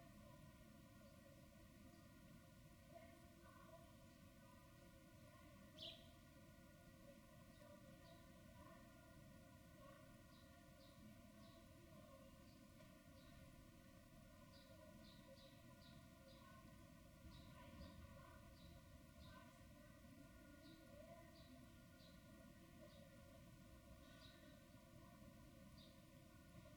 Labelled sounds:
House Sparrow (Passer domesticus)